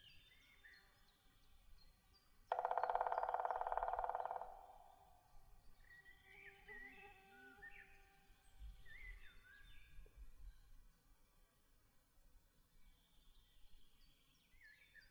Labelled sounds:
Black Woodpecker (Dryocopus martius)
- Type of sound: drumming